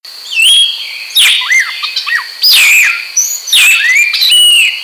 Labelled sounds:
Spot-throat (Modulatrix stictigula)
- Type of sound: song
- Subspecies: pressa
- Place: Nyumbanitu, Udzungwa Mts, Iringa Region, Tanzania
- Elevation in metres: 1720
- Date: 1992-03-24 06:46
- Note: One very happy spot-throat it seems - singing its hearts out very close to a stationary mic (left alone for 45 min. from the onset of the first bird call). This song sequence is not the most commonly heard but is more complexed than typical - awful short though